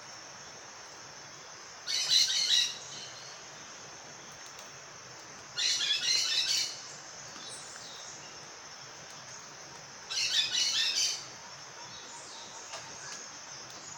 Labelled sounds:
Orange-chinned Parakeet (Brotogeris jugularis)
- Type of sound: song